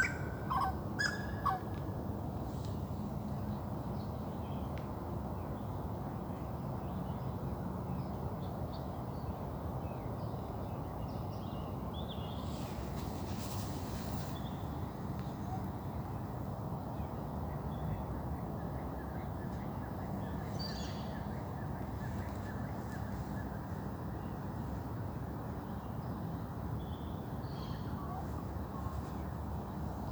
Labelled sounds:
Silver-backed Butcherbird (Cracticus argenteus)